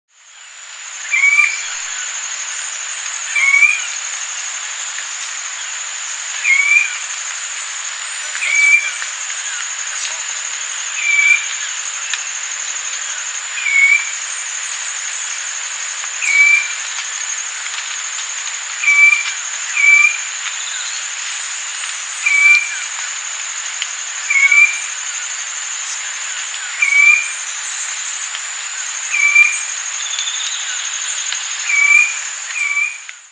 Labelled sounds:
Ruddy Foliage-gleaner (Clibanornis rubiginosus)
- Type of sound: call
- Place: Lower Valle de Anchicaya, off Valle del Cauca, Colombia
- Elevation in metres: 600
- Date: 2019-12-10 10:30